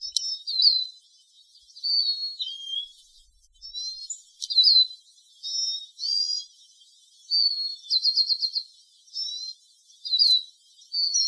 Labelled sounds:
Lesser Goldfinch (Spinus psaltria)
- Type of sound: song
- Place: Tucson, Pima County, Arizona, United States
- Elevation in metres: 800
- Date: 2015-09-22 17:00